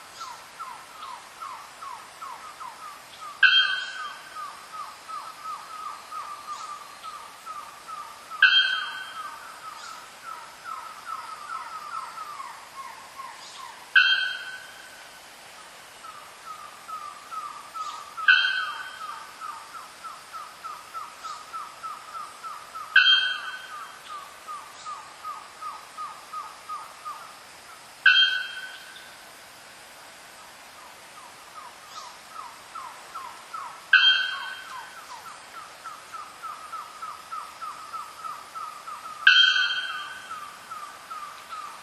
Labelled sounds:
Bare-throated Bellbird (Procnias nudicollis)
- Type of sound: song